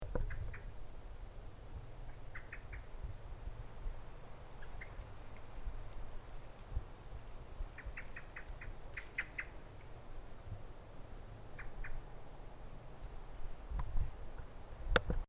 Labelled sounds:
Common Blackbird (Turdus merula)
- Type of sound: call
- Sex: male
- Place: Sullom, Shetland Islands, Scotland, United Kingdom
- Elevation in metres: 30
- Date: 2019-10-03 13:00
- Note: Calls from male feeding on berries at edge of plantation